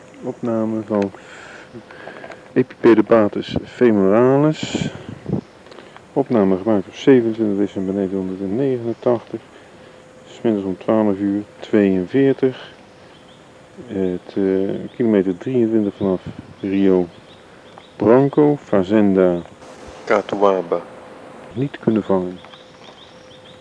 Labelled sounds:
Brilliant-thighed Poison Frog (Allobates femoralis)
- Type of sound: kilometer east of Rio Branco ?